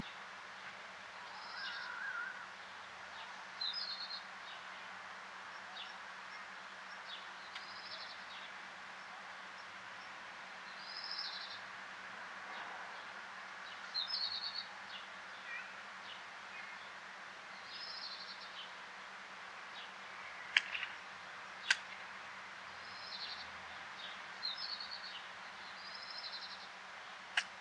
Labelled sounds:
Black Redstart (Phoenicurus ochruros)
- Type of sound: song
- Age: adult
- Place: Berlin-Kreuzberg, Germany
- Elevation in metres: 40
- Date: 2023-06-05 12:57
- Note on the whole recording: A Black redstart (Phoenicurus ochruros) sings. Urban enviroment with maple, poplar, basswood and plane trees, and also some bushes and lawns. LS-P4. Gain 21 dB; NR: -12 dB; HPF: Yes; LPF: Yes; 20° C, light wind, fair sky